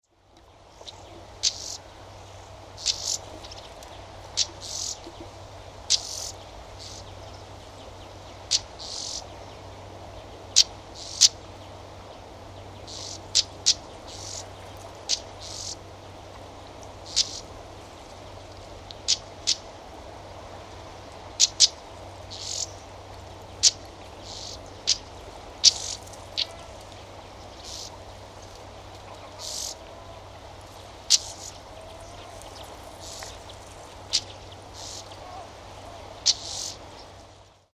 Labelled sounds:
European Stonechat (Saxicola rubicola)
- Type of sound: call
- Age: juvenile
- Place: Enseada de Espiñeiro, Arousa, Pontevedra, Galicia, Spain
- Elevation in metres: 0
- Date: 2022-07-19 19:30
- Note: Three juveniles calling between the gorses